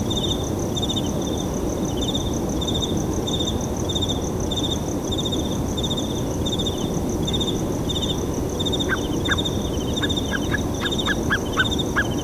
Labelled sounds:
Common Poorwill (Phalaenoptilus nuttallii)
- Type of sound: flight call